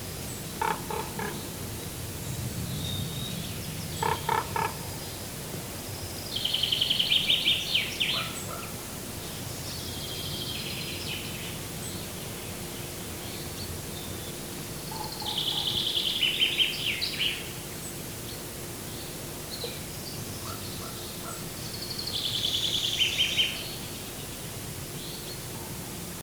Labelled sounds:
Northern Raven (Corvus corax)
- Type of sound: call